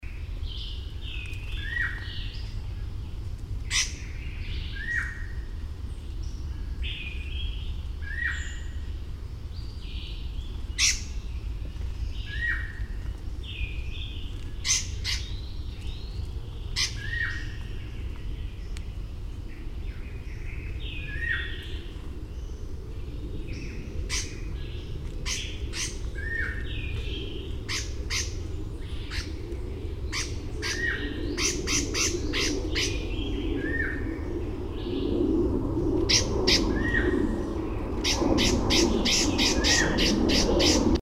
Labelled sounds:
Grey-hooded Flycatcher (Mionectes rufiventris)
- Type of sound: call
- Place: Serra da Cantareira, Guarulhos, Sao Paulo state, Brazil
- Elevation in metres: 950
- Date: 2000-10-21 11:14
- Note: Montane forest - two birds, moving about in understory, 1-2m above ground